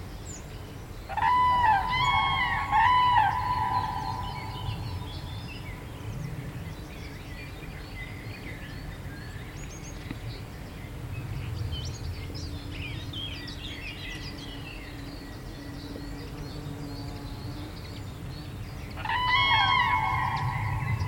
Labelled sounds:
Common Crane (Grus grus)
- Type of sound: song